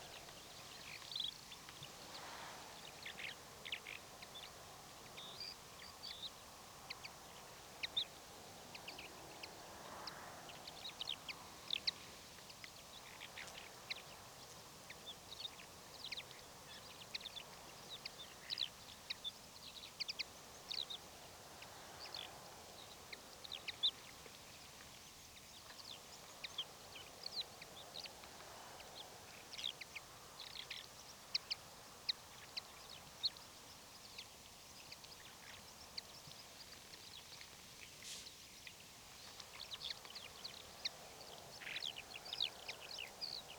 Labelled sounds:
Calandra Lark (Melanocorypha calandra)